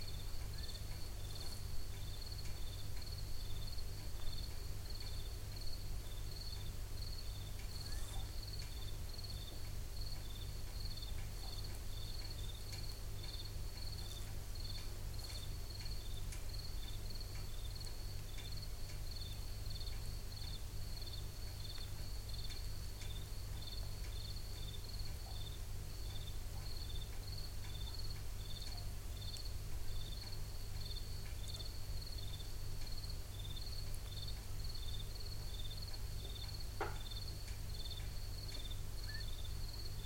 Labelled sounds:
Eurasian Curlew (Numenius arquata)
- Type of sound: call, flight call, nocturnal flight call
- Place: Lesquidic, Pleuven, Finistère, Bretagne, France
- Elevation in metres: 40
- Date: 2020-05-04 03:30
- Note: Two calls at the start of the recording and a clearer one at the end